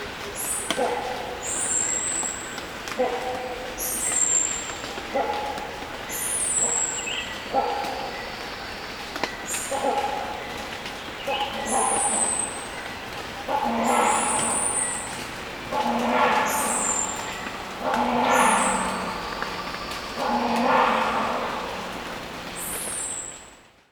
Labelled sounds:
Great Hornbill (Buceros bicornis)
- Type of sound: call
- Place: KM 16-18, Kaengkrachan NP, Thailand
- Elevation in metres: 380
- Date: 2014-07-25 06:00